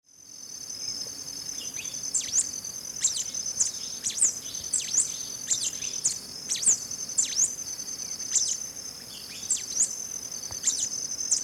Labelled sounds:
Black-capped Warbling Finch (Microspingus melanoleucus)
- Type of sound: song
- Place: Jujuy: 6.3 km NW of El Bananal, Argentina
- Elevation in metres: 650
- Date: 2000-02-22 09:45
- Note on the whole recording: Different bird. Tape ref. A 261-273